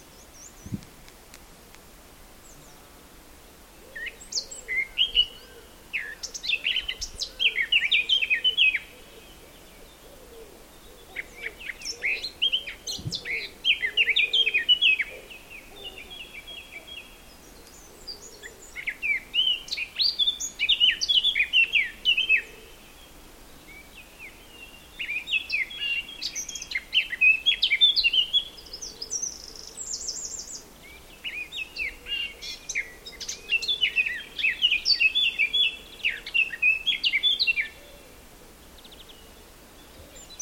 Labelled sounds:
Eurasian Blackcap (Sylvia atricapilla)
- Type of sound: song